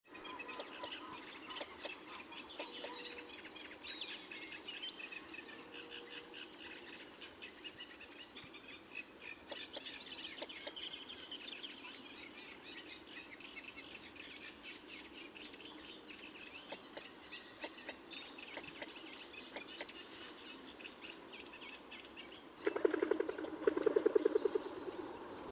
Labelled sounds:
Northern Shoveler (Spatula clypeata)
- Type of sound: song
- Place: Ryholm, Västergötland, Sweden
- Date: 2009-05-02